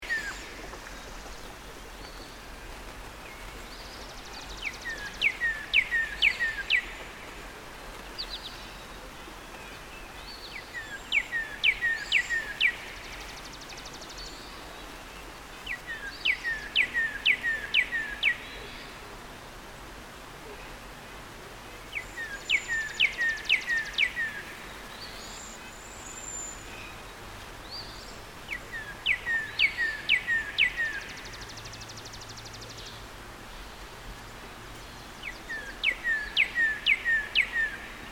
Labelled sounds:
Northern Cardinal (Cardinalis cardinalis)
- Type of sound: song
- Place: Mendums Pond, Barrington, Strafford County, New Hampshire, United States
- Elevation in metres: 70
- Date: 2021-07-11 08:00